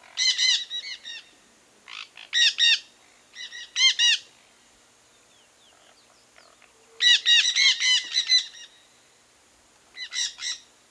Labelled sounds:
Jandaya Parakeet (Aratinga jandaya)